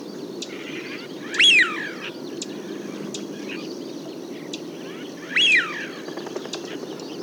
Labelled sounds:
Eurasian Wigeon (Mareca penelope)
- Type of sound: call
- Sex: female, male
- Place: Mai Po Nature Reserve, New Territories, Hong Kong, China
- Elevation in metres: 10
- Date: 2021-02-14 08:30